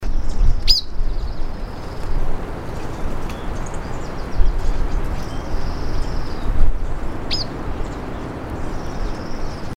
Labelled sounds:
Harris's Sparrow (Zonotrichia querula)
- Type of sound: call
- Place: Grand Island, NE, United States
- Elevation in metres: 600
- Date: 2008-03-22